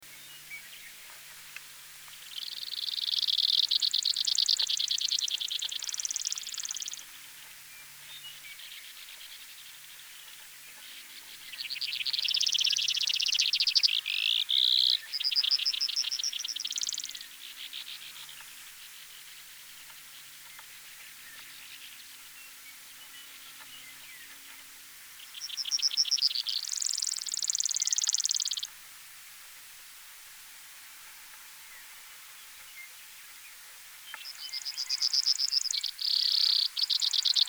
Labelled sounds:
Brewer's Sparrow (Spizella breweri)
- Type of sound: song
- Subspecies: breweri
- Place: Brewsters Ridge, Mesa Co., Colorado, United States
- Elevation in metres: 1500
- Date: 2015-04-23 07:49